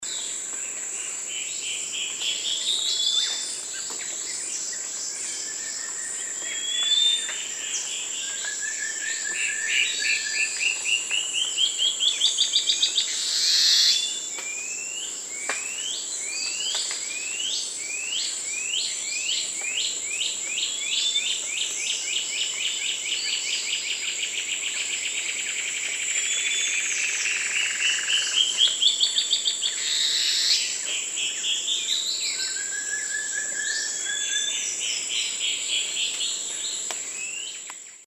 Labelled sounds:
Saturnine Antshrike (Thamnomanes saturninus)
- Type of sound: song
- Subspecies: saturninus
- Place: Pousada Thaimaçu. Rio São Benedito, Brazil
- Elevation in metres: 180
- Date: 2003-04-09 8:37